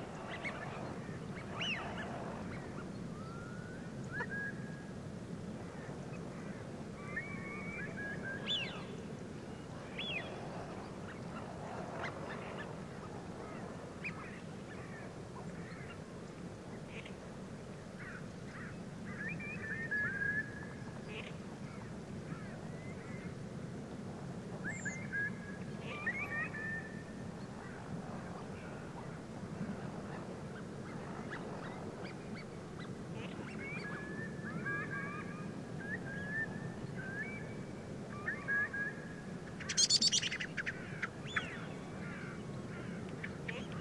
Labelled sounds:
Redwing (Turdus iliacus)
- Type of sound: nocturnal flight call